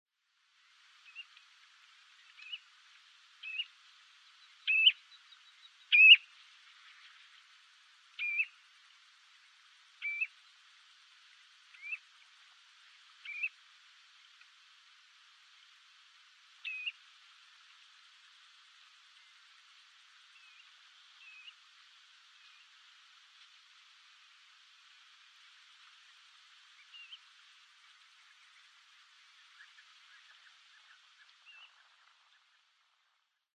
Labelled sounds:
Common Ringed Plover (Charadrius hiaticula)
- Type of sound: flight call
- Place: Haversi rand, Riguldi, Noarootsi Parish, Lääne County, Estonia
- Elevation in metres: 0
- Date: 2017-08-28 21:05
- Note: Recorded from webcam Haversi rand, Riguldi, Noarootsi vald, Laanemaa, Estonia